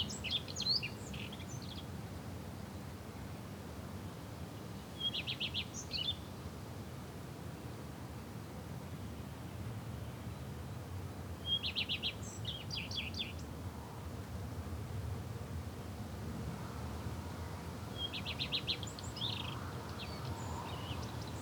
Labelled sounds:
Common Redstart (Phoenicurus phoenicurus)
- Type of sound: song